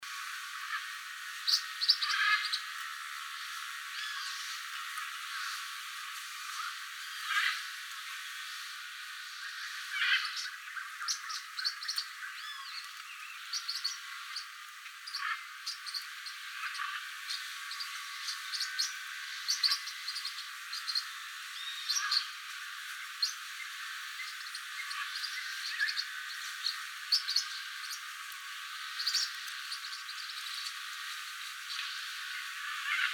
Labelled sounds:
Turquoise-winged Parrotlet (Forpus spengeli)
- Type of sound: call
- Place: Cartagena Botanical Gardens, Turbaco, Bolivar, Colombia
- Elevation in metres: 150
- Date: 2016-08-03 09:00